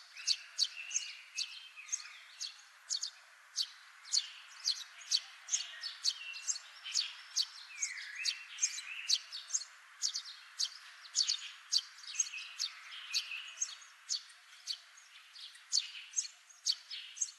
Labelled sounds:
Eurasian Tree Sparrow (Passer montanus)